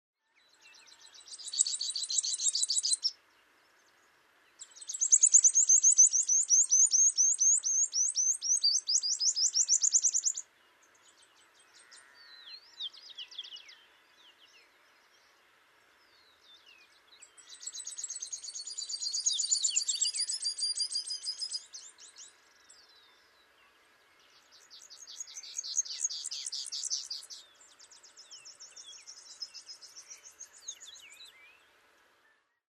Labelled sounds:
Grassland Yellow Finch (Sicalis luteola)
- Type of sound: song
- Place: Guasca wetlands, Cundinamarca, Colombia
- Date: 2021-11-27 06:00